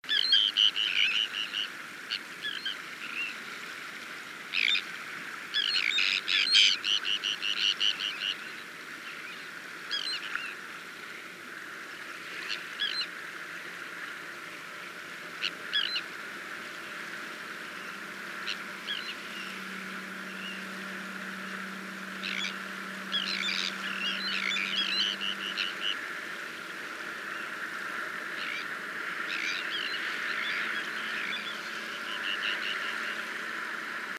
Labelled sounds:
Sandwich Tern (Thalasseus sandvicensis)
- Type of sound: flight call
- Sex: female, male
- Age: adult
- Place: Nowy Dwór Gdański County, Pomeranian Voivodeship, Poland
- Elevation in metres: 0
- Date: 2013-09-05 15:06
- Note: Two adults taking off into the air